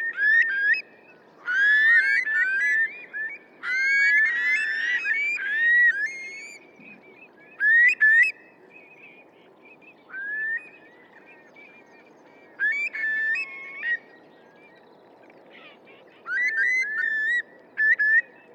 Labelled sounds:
Eurasian Curlew (Numenius arquata)